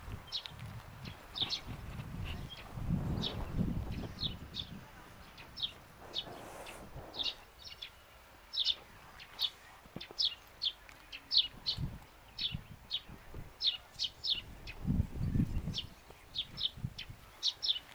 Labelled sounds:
Eurasian Tree Sparrow (Passer montanus)
- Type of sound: call, flight call
- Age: adult
- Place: Pont des Tourradons (near Le Cailar), Gard, Occitanie, France
- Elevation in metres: 0
- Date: 2022-04-29 14:30